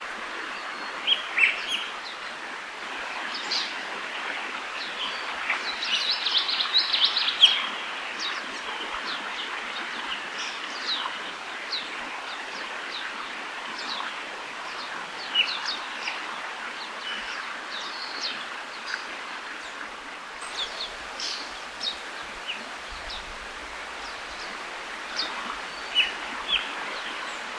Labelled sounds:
Wetar Oriole (Oriolus finschi)
- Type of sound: song
- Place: Wetar Island, Indonesia
- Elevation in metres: 190
- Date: 2014-10-11 09:00
- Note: This taxa considered a separate species, Wetar Oriole